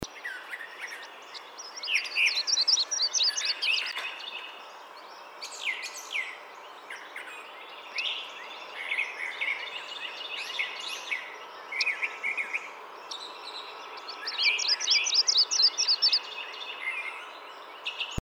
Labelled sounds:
Myrtle Warbler (Setophaga coronata)
- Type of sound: call, song
- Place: Oxford, Lafayette County, Mississippi, United States
- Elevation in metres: 160
- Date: 2016-04-01 07:00
- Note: Natural sound. Bird perched on the terminal branch of the crown of a small tree near the house. 29-acre estate centrally located in Oxford, MS consisting of antebellum home surrounded by lawns and adjacent forest. Privet hedges and small thickets divide the grounds into distinct lawn units. Bordered on all sides by mature oak-hickory forest. Forest edge consists of oak spp, hickory spp, red cedar, mulberry, with understory along the edge dominated by privet (Ligustrum sp.). Grounds around the house include isolated trees and manicured hedges. A path from the end of the parking area leads northward ~1 km through the forest to the northern edge of the property abutting the University of Mississippi campus Edited in Adobe Audition. Butterworth high-pass filter, order 3, cutoff frequency 1kHz Fostex FR-2 digital recorder with Sennheiser microphone and Telinga pro 22" parabolic reflector